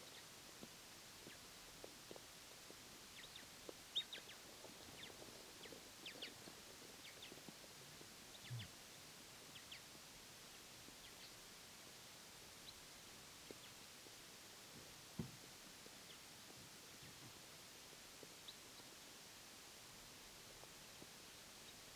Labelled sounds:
Twite (Linaria flavirostris)